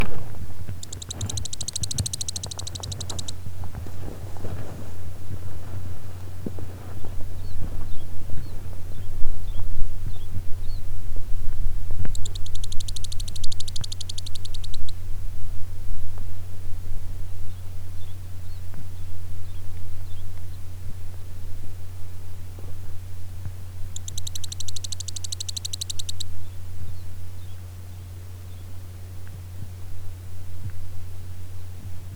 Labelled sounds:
Plain-mantled Tit-Spinetail (Leptasthenura aegithaloides)
- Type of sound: song
- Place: Sajama NP, Oruro, BO, Bolivia
- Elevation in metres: 4300
- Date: 2005-12-08 07:40
- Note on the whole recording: track T588. Habitat: Polylepis. Weather: Clear, sunny. Perch height: 2m. Distance to observer: 12m. Id-ed by: Sight. Sex of main vocalizer: ?. Number vocalizing: 1